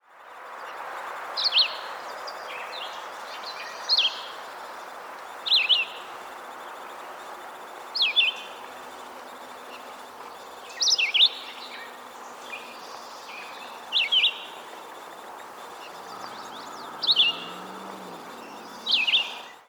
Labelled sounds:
Red-eyed Vireo (Vireo olivaceus)
- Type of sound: song
- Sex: male
- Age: adult
- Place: Foothills Land Conservancy, Franklin Cty, Maine, United States
- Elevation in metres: 180
- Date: 2017-06-09 6:40